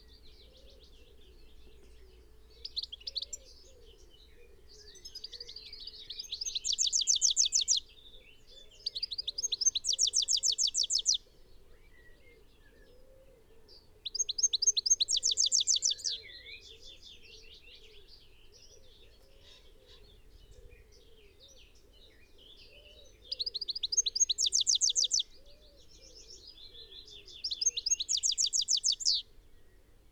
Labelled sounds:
European Goldfinch (Carduelis carduelis)
- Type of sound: song
- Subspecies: britannica
- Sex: male
- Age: adult
- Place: Ryedale District (near West Lutton), North Yorkshire, England, United Kingdom
- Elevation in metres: 90
- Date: 0202-05-07 07:43
- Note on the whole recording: Goldfinch song ... not edited ... background noise